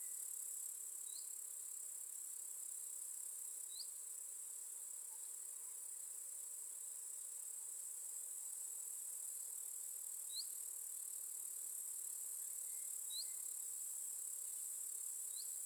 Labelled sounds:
Common Chiffchaff (Phylloscopus collybita)
- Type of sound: call
- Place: Bobingen / Schwettinger -in Bayern, Germany
- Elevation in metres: 516
- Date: 2018-07-19